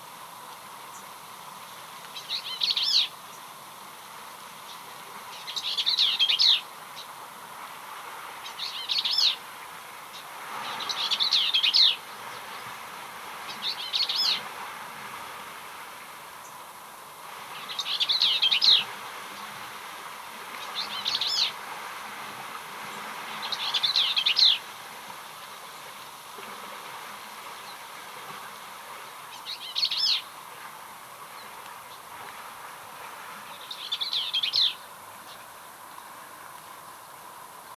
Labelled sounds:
Bell's Vireo (Vireo bellii)
- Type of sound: song